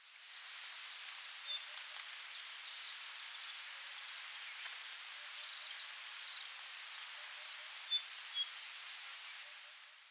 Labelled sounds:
Grey-headed Batis (Batis orientalis)
- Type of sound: song
- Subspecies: orientalis
- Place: Las Geel, Woqooyi Galbeed, Somaliland, Somalia
- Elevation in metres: 1000
- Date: 2014-04-05 10:30
- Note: Fairly distant; wind and noise from nearby water partially filtered out